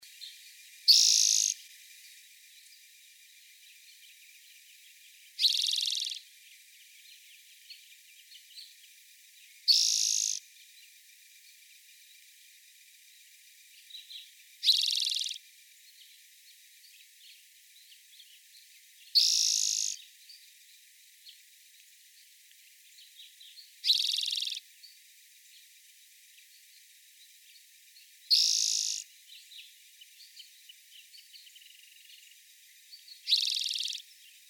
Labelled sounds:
Spotted Towhee (Pipilo maculatus)
- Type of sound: song
- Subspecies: megalonyx
- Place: Point Loma, San Diego, California, United States
- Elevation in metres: 100
- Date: 1995-05-24
- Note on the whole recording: Interesting alternation of song types